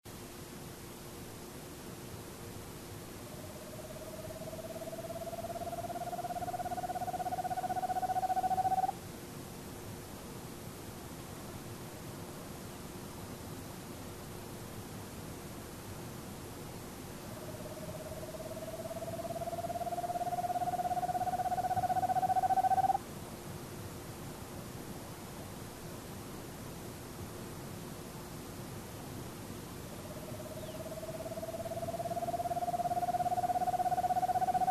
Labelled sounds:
Undulated Antpitta (Grallaria squamigera)
- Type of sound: song
- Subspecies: canicauda
- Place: Apurímac: Cerro Turronmocco, Peru
- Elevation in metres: 3500
- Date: 1987-03-18
- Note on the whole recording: Ref. tape 3A 351-371, -405